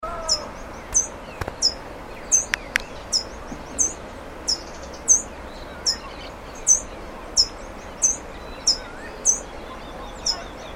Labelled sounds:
Buff-throated Warbling Finch (Microspingus lateralis)
- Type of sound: song
- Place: São Sebastião da Grama, São Paulo, Brazil
- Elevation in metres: 1200
- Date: 2014-08-31 06:30